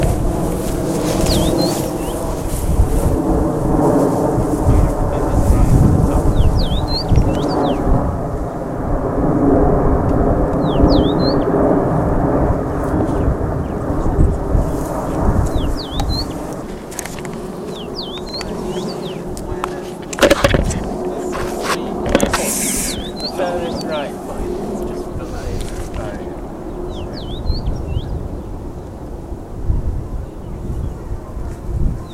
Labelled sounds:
Common Rosefinch (Carpodacus erythrinus)
- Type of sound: song
- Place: London Borough of Waltham Forest (near London), Greater London, England, United Kingdom
- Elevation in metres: 10
- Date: 2016-07-05 19:00
- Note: Well-watched vagrant singing at Walthamstow Marshes